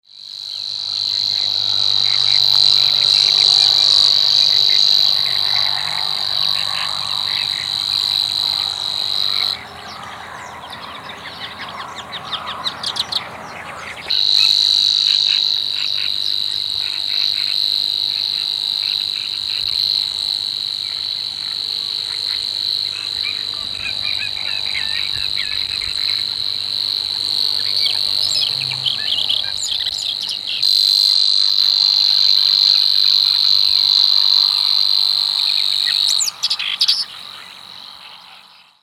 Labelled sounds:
Savi's Warbler (Locustella luscinioides)
- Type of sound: song
- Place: Astana, Kazakhstan
- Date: 2002-05-24